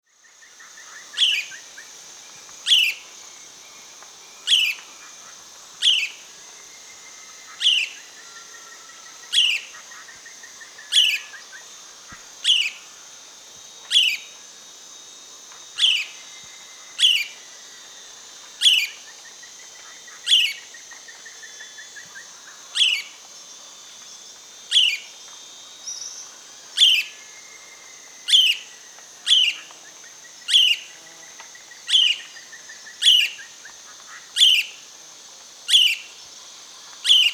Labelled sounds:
Boat-billed Flycatcher (Megarynchus pitangua)
- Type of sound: dawn song
- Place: sinnamary, savanes de la piste de St Elie, French Guiana
- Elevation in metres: 9
- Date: 2011-03-31